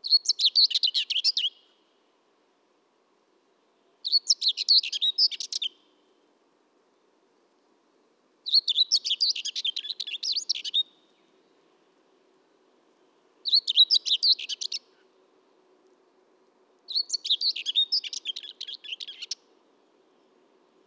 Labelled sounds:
Common Whitethroat (Curruca communis)
- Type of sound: song